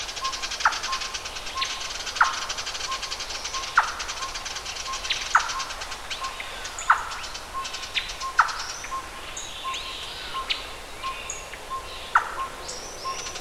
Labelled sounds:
Mountain Pygmy Owl (Glaucidium gnoma)
- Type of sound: song
- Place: Barranca Rancho Liebre, Sinaloa, Mexico
- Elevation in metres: 1900
- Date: 2002-04-03 07:00
- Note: ID certainty 70%. (Archiv. tape 145 side B track 23 seq. C)